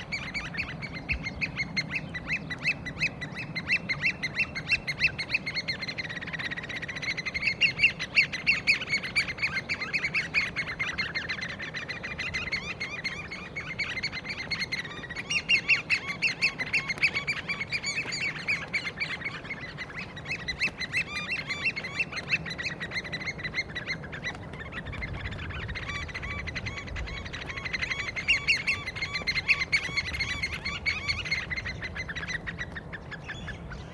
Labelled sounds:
Variable Oystercatcher (Haematopus unicolor)
- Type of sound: call